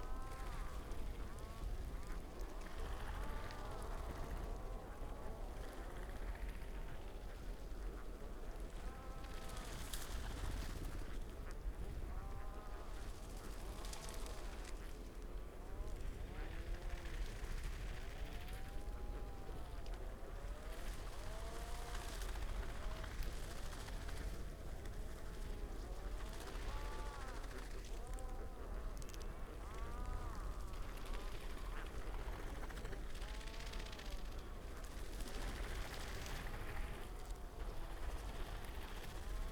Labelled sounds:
Atlantic Puffin (Fratercula arctica)
- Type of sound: call